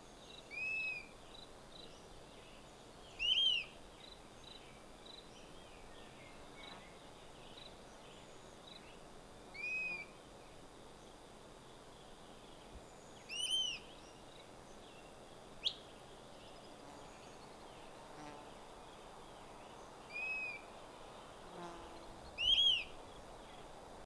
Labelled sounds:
Dusky-capped Flycatcher (Myiarchus tuberculifer)
- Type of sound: call